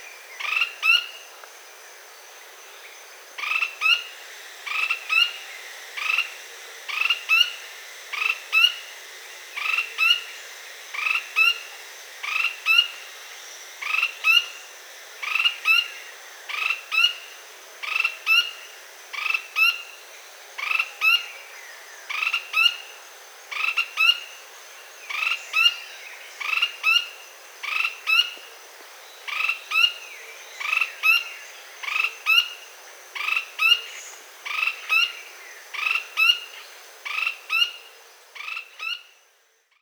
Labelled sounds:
Chestnut-throated Spinetail (Synallaxis cherriei)
- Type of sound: song